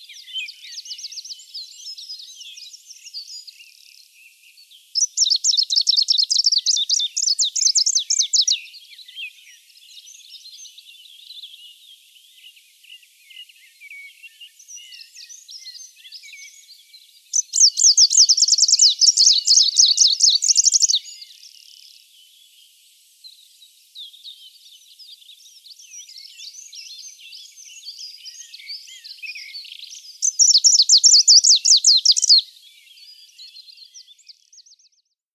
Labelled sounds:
Greenish Warbler (Phylloscopus trochiloides)
- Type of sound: song